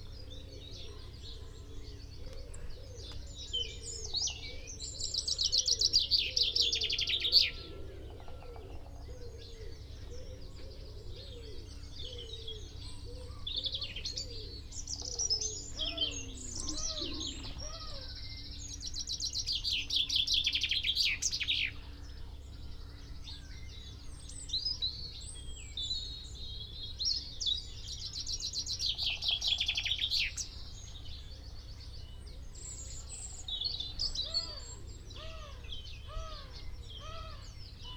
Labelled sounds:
Common Chaffinch (Fringilla coelebs)
- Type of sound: song